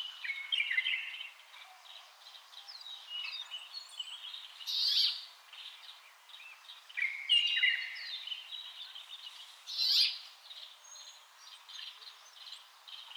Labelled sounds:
Brambling (Fringilla montifringilla)
- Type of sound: call